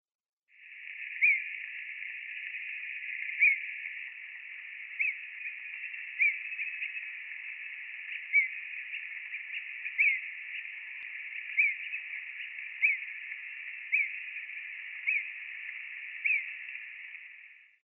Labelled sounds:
Santa Marta Bush Tyrant (Myiotheretes pernix)
- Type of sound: call
- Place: San Lorenzo arriba (PNN Sierra Nevada de Santa Marta), Vereda San Lorenzo, Mpio San Lorenzo, Magdalena, Colombia
- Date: 2000-11-02